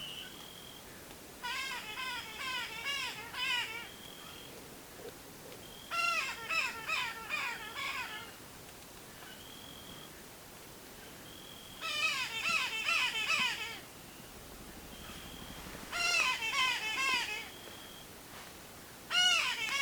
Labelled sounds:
White-capped Parrot (Pionus seniloides)
- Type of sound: song